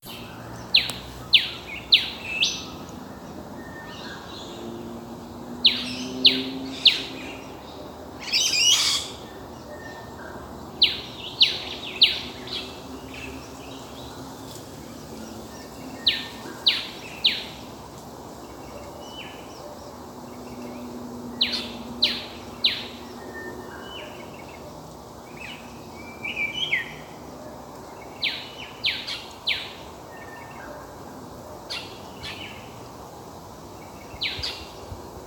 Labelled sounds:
Eastern Yellow Robin (Eopsaltria australis)
- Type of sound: song
- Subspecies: australis
- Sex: male
- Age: adult
- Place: Aspley, Brisbane City, Queensland, Australia
- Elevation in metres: 30
- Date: 2020-09-19 08:36